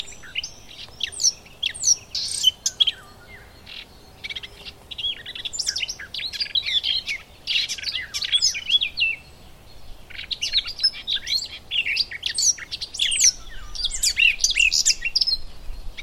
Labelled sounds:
Eurasian Blackcap (Sylvia atricapilla)
- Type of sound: song
- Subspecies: atricapilla
- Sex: male
- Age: adult
- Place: Nagyoroszi, Rétság District, Nógrád County, Hungary
- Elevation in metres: 420
- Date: 2018-04-27 08:00
- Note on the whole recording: No modification. Two adult males (clearly rivals) were hopping around each other in a bramble bush and singing away